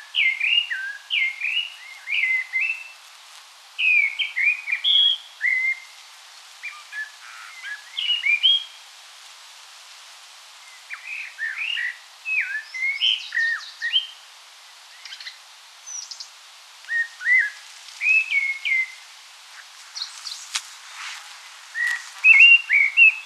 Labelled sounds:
Chinese Thrush (Turdus mupinensis)
- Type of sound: song